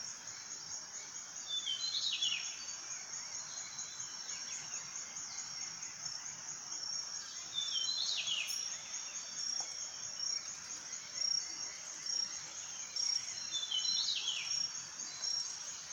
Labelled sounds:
Rufous-breasted Wren (Pheugopedius rutilus)
- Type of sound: song